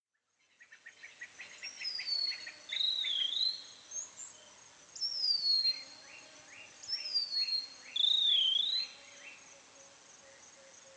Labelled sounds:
Boulder Chat (Pinarornis plumosus)
- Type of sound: call, song
- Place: Maleme Dam, Matobo National Park, Matabeleland South Province, Zimbabwe
- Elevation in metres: 1300
- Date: 1996-12-16 07:30
- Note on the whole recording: A pair of birds (same individuals as in XC455251) were vocalizing from an area of large boulders, among woodland / thicket at the base of a granite hill. Both birds were perched on rocks / boulders throughout, and moved around from boulder to boulder while singing and calling. Original recording analogue; converted to digital. Recording modified slightly, using high pass and low pass filtering, as well as slight amplification